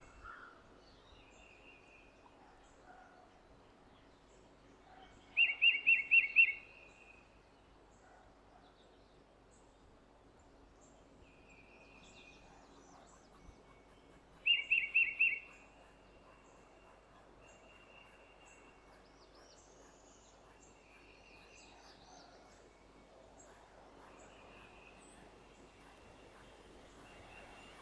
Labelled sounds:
Tufted Titmouse (Baeolophus bicolor)
- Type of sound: call
- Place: Skidaway Island, Chatham County, GA USA, United States
- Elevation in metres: 5
- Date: 2015-04-04 10:30
- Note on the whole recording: Residential neighborhood. Other made-made sounds are evident. I don't recall, but it sounds like I tried to use noise reduction in Audacity. There is some background distortion